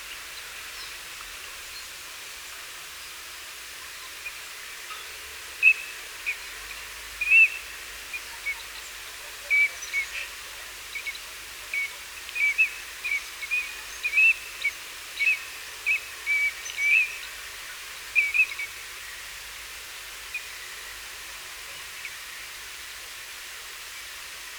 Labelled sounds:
Eurasian Teal (Anas crecca)
- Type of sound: song